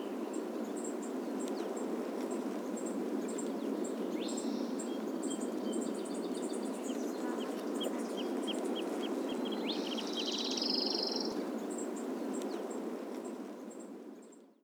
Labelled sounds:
Orange-crowned Warbler (Leiothlypis celata)
- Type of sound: song